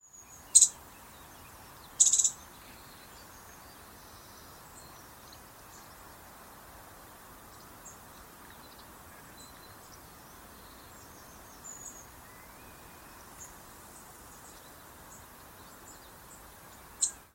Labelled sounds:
Cetti's Warbler (Cettia cetti)
- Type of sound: call
- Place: Estuário do Âncora, Caminha, Viana do Castelo, Portugal
- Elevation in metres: 0
- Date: 2022-02-28 17:39